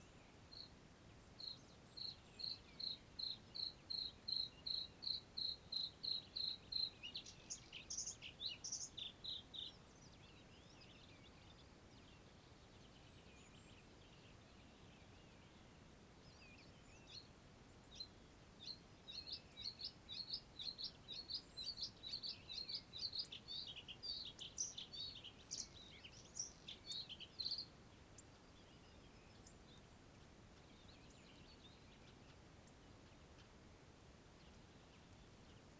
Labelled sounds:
Bluethroat (Luscinia svecica)
- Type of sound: song
- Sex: male
- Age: adult
- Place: Gmina Góra (near Radosław), górowski, Dolnośląskie, Poland
- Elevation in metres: 80
- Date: 2021-04-04 07:40
- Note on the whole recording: Large meadows complex in small river valley. Small reed bed along the gravel road with scattered willows. Bird singing on a small willow. Recorder Zoom H1N. No edit. The same bird as on XC 635823 and XC 635829